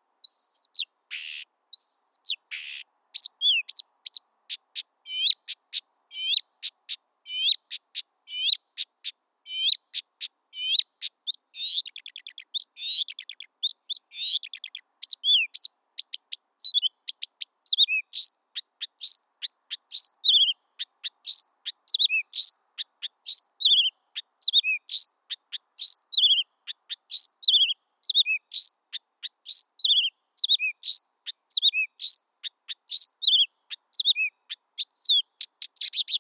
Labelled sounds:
Blyth's Reed Warbler (Acrocephalus dumetorum)
- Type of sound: song